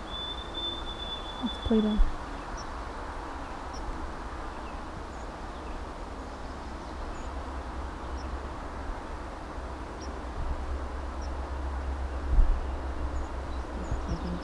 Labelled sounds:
White-throated Sparrow (Zonotrichia albicollis)
- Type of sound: song